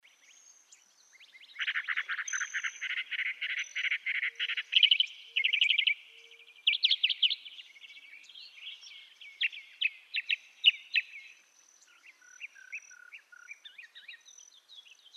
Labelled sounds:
Northern Mockingbird (Mimus polyglottos)
- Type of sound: song
- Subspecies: polyglottos
- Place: San Simon Cienega, Cochise County, Arizona, United States
- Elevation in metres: 1100
- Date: 2015-05-05 08:37
- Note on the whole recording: No 2, cont. counter-singing to No 3; moved four times, including getting something to eat early on, generally singing fairly close to the ground; Northern Flicker at about 0:50, also some good large flycatchers, ? Cactus Wren at 3:26; this is the 4th recording of the individual I was calling No 2 today